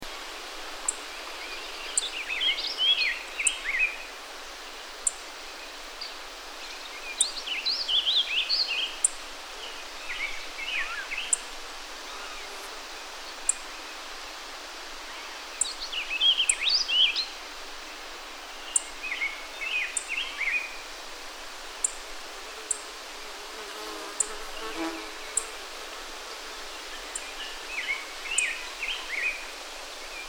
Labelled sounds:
Rose-breasted Grosbeak (Pheucticus ludovicianus)
- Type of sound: Recorded on a Marantz PMD661 recorder using a Sennheiser ME66 microphone. playback-used:no